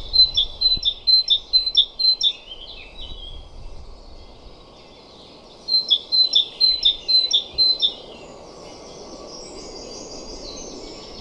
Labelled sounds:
Great Tit (Parus major)
- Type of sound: song